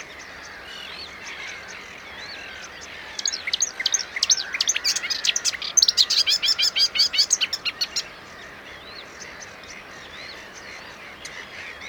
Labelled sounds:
Marsh Warbler (Acrocephalus palustris)
- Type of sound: song